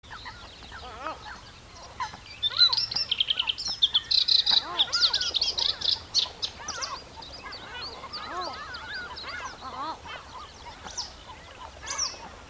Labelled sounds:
Moustached Warbler (Acrocephalus melanopogon)
- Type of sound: song
- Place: Priyutnoye, Priyutnenskiy rayon, Respublika Kalmykiya, Russian Federation
- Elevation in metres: 20
- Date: 2017-04-14 06:00